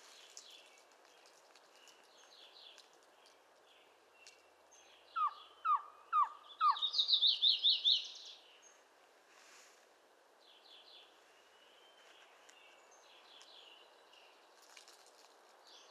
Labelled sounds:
Painted Whitestart (Myioborus pictus)
- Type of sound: song